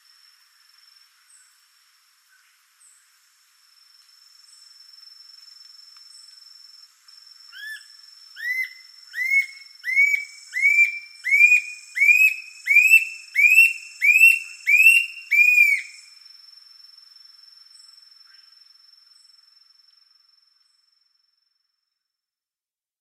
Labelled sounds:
Grey-hooded Attila (Attila rufus)
- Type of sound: song